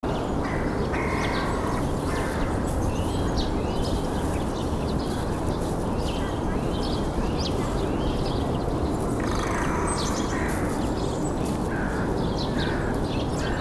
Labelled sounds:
Hooded Crow (Corvus cornix)
- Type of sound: song
- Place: Cheboksary, gorod Cheboksary, Chuvashskaya Respublika, Russian Federation
- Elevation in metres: 70
- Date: 2014-02-26 09:00